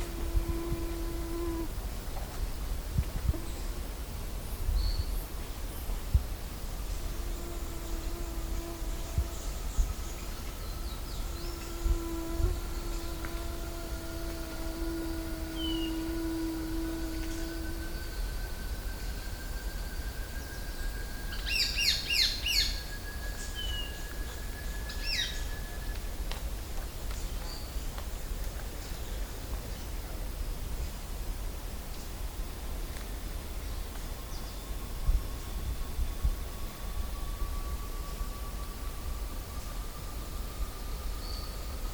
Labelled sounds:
Cryptic Antthrush (Chamaeza meruloides)
- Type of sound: song